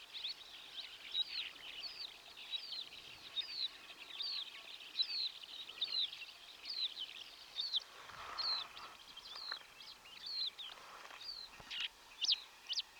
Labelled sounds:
Mediterranean Short-toed Lark (Alaudala rufescens)
- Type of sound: song
- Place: Campo de Belchite (near Codo), Zaragoza, Aragon, Spain
- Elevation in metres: 260
- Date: 2022-05-17 20:00